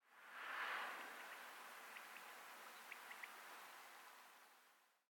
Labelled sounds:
Common Quail (Coturnix coturnix)
- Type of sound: nocturnal flight call
- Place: Gmina Pabianice (near Pabianice), Powiat pabianicki, Łódzkie, Poland
- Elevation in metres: 190
- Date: 2022-07-24 02:44
- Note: HPF NFC